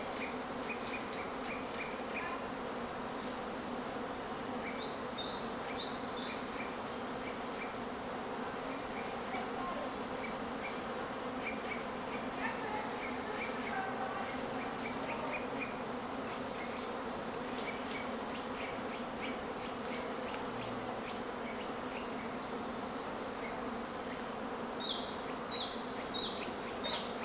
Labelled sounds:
Long-tailed Tit (Aegithalos caudatus)
- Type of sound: call